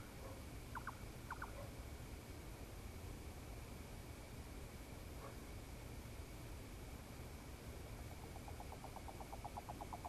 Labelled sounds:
Red-necked Nightjar (Caprimulgus ruficollis)